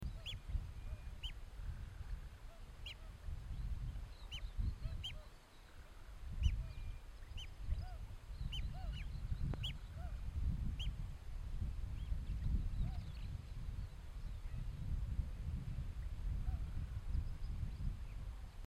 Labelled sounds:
Pied Stilt (Himantopus leucocephalus)
- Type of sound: call
- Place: Werribee Treatment Plant, Victoria, Australia
- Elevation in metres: 0
- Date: 2013-12-24 09:30